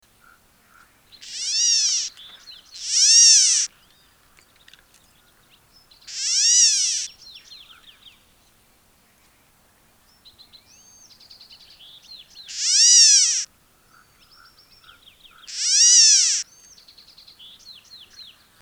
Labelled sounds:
California Gnatcatcher (Polioptila californica)
- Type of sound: call
- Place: Kabian Park, Riverside Co., California, United States
- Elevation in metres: 460
- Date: 2014-09-01 07:30
- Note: natural vocalization; calls from the same pair as in XC203737